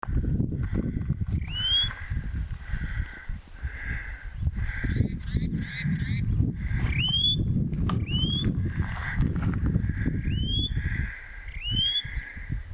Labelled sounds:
Grey-backed Cisticola (Cisticola subruficapilla)
- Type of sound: call
- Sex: male
- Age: adult
- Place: Hilly area, Philippolis town, Free State, South Africa
- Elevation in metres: 1400
- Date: 2021-12-20 15:00